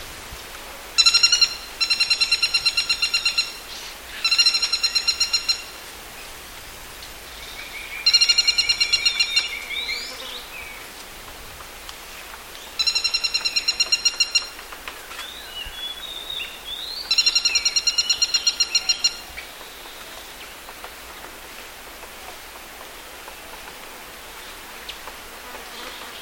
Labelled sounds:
Greater Flameback (Chrysocolaptes guttacristatus)
- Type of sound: call
- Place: Tmat Boey, Preah Vihear Province, Cambodia
- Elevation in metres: 70
- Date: 2015-02-07 07:30